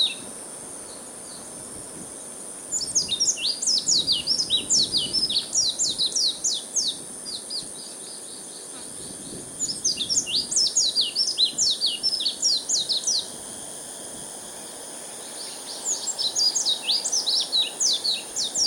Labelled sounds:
Lowland White-eye (Zosterops meyeni)
- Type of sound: song